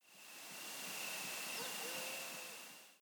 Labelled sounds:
Ortolan Bunting (Emberiza hortulana)
- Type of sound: flight call
- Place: Cordes-sur-Ciel, Tarn, Occitanie, France
- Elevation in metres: 280
- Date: 2019-08-30 04:40